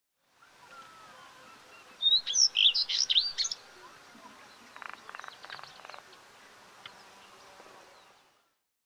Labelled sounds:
African Stonechat (Saxicola torquatus)